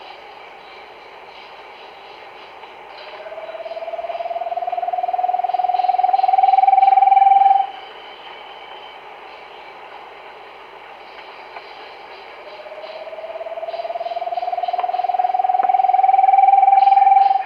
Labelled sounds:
Great Antpitta (Grallaria excelsa)
- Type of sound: song